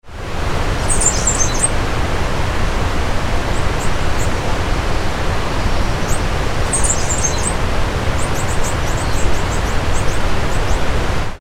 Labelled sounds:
Dull-colored Grassquit (Asemospiza obscura)
- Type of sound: call, song
- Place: Ttio, Araza Valley, Cusco, Peru
- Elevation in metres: 1800
- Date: 2011-03-29 16:30